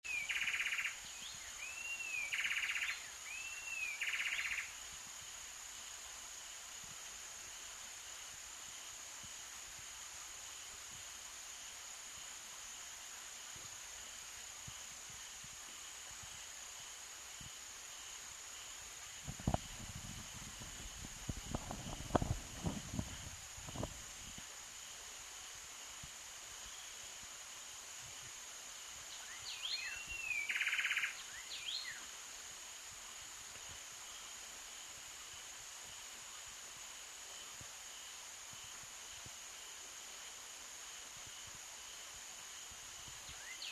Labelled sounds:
Coraya Wren (Pheugopedius coraya)
- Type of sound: song
- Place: Tierra Blanca, Loreto, Rio Morona, Peru
- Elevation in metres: 150
- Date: 2008-05-12 08:10